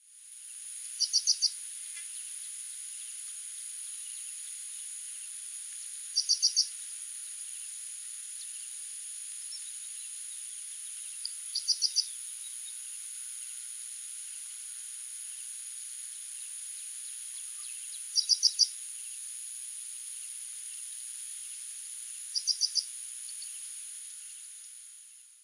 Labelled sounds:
Paddyfield Pipit (Anthus rufulus)
- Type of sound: song
- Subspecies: rufulus
- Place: That Luang lake & fields, Vientiane Prefecture, Laos
- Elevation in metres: 170
- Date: 2022-04-01 07:20